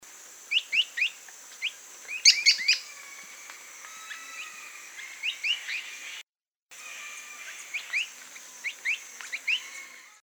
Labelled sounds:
Yellow-browed Antbird (Hypocnemis hypoxantha)
- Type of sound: call
- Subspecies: ochraceiventris
- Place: Pousada Thaimaçu. Rio Cururu, Brazil
- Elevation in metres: 250
- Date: 2003-04-13 07:44
- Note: Campinarana